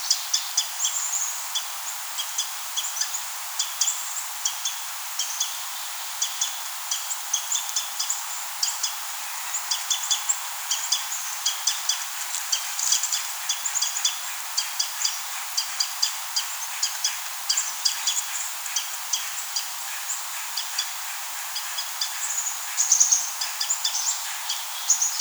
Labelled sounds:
Winter Wren (Troglodytes hiemalis)
- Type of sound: call